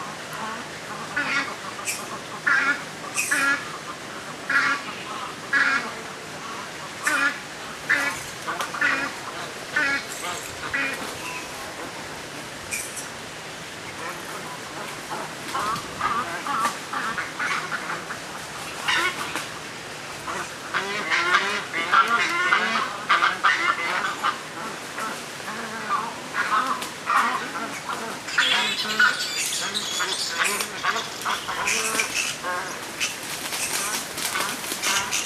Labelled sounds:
Australian White Ibis (Threskiornis molucca)
- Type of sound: call